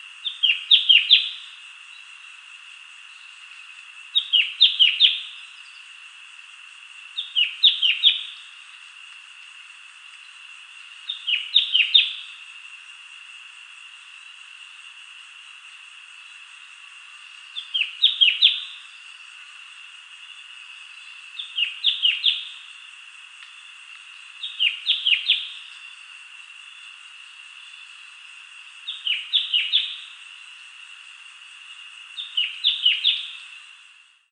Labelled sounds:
Blyth's Shrike-babbler (Pteruthius aeralatus)
- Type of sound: song